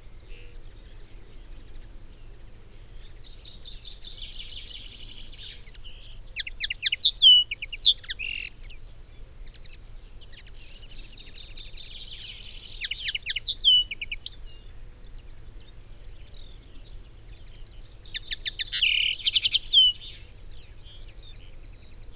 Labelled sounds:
Common Linnet (Linaria cannabina)
- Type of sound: song